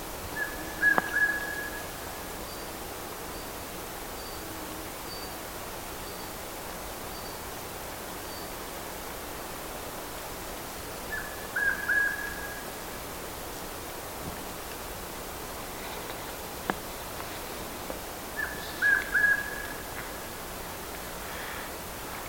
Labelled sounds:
Tawny Antpitta (Grallaria quitensis)